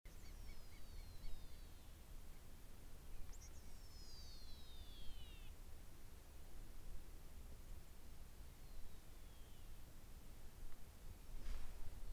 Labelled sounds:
Yellowish Pipit (Anthus lutescens)
- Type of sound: song
- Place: Estancia La Higuera (ruta 37 - rio Aguapey), Santo Tome, Corrientes, Argentina
- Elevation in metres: 50
- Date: 2011-09-07